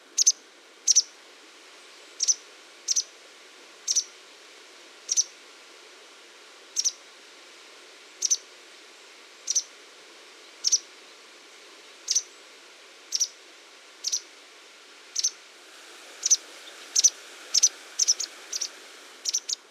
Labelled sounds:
White Wagtail (Motacilla alba)
- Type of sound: alarm call
- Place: Road to Teplie Ozera, Irkutsk Oblast, Russian Federation
- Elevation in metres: 480
- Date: 2019-06-20 05:00